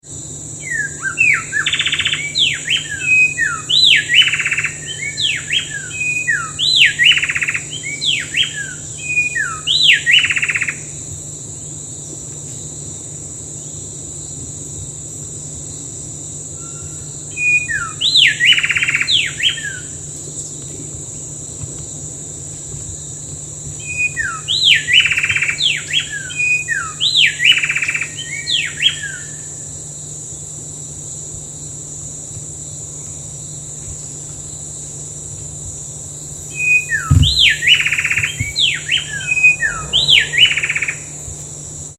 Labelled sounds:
Black-throated Wren (Pheugopedius atrogularis)
- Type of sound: duet, song
- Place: Puerto Viejo, Limon, Costa Rica
- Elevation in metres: 25
- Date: 2009-08-14 16:45
- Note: Genus Pheugopedius according to Mann et al. (2009) in Behaviour 146: 1-43. Male and female duet with juvenile close by. Densely foliated understory